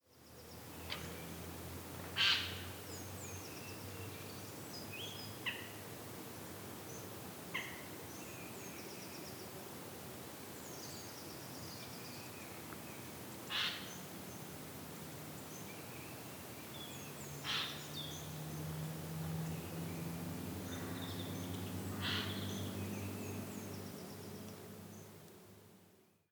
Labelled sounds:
Eurasian Jay (Garrulus glandarius)
- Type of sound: call, imitation
- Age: adult
- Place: Naturpark Stromberg-Heuchelberg, Baden-Württemberg, Germany
- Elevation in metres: 400
- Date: 2020-03-31 18:51
- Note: Probably mimicry of Northern Goshawk Accipiter gentilis Single-note call. Unattended recording from frequently used forest track in mixed forest. High-pass filter 75 Hz 48 dB, 400 Hz 6 dB, Volume +10 dB. Equipment: Sony PCM-D100. Extract of XC585609. Not exact location. Under the wings of Northern Goshawk - Soundscapes